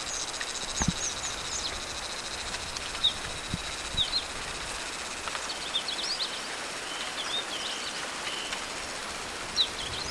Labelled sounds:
Sulawesi Myzomela (Myzomela chloroptera)